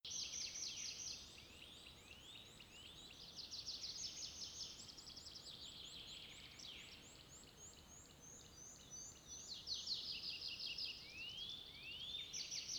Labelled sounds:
Tree Pipit (Anthus trivialis)
- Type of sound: song
- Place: Gmina Jarocin (near Katy), niżański, Podkarpackie, Poland
- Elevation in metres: 190
- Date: 2021-07-06 07:15
- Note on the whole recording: Pure coniferous forest without undergrowth. At least 3 birds singing. Recorder Zoom H1n. No edit. The same place as on XC665393. The same birds and place as on XC 665395 and XC665396